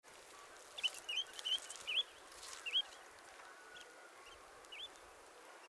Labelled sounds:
Pacific Golden Plover (Pluvialis fulva)
- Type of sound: call
- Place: Prek Chak coastal fields, Cambodia
- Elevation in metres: 0
- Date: 2013-02-04 11:02
- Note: Calling when taking off